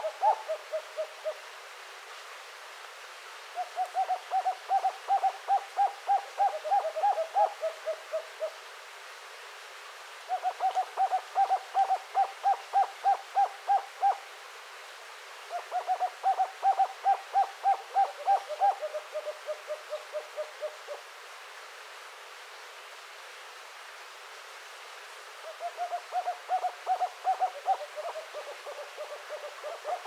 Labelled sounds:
White-throated Screech Owl (Megascops albogularis)
- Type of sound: song